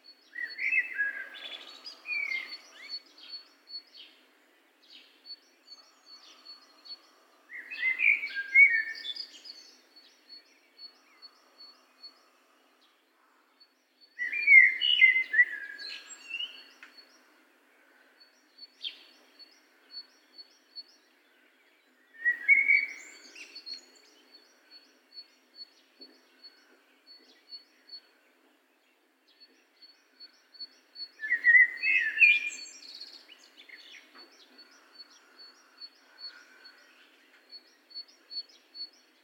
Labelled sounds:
Common Blackbird (Turdus merula)
- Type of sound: song